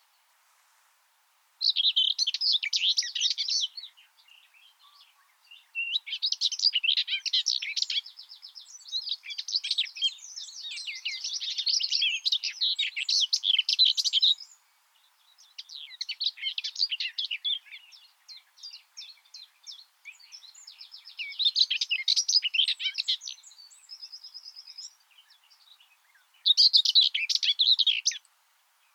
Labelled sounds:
Common Whitethroat (Curruca communis)
- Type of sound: song